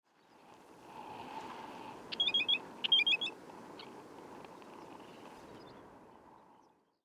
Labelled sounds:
American Golden Plover (Pluvialis dominica)
- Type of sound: alarm call
- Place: Barrow, North Slope Borough, Alaska, United States
- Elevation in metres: 0
- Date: 2017-06-11 16:20